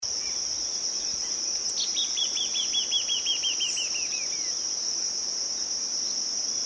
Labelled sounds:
Narrow-billed Woodcreeper (Lepidocolaptes angustirostris)
- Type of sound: song
- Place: Argentina Caimencito, Jujuy, Argentina
- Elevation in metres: 800
- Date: 2009-03-14